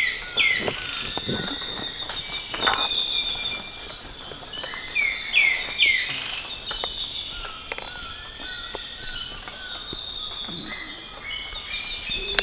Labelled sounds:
Eastern Woodhaunter (Automolus subulatus)
- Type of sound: song